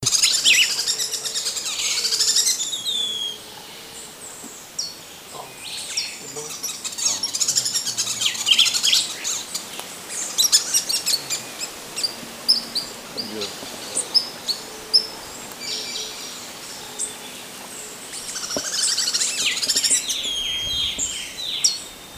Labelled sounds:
Jamaican Becard (Pachyramphus niger)
- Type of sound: call
- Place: Mandeville, Manchester, Jamaica
- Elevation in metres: 650
- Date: 2010-04-15 06:51